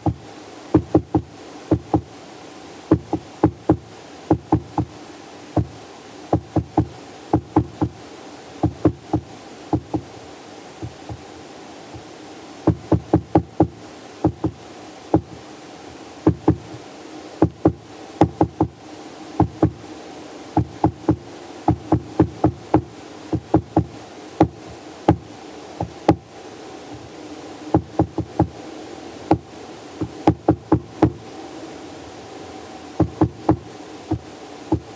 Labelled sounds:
Black Woodpecker (Dryocopus martius)
- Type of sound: drumming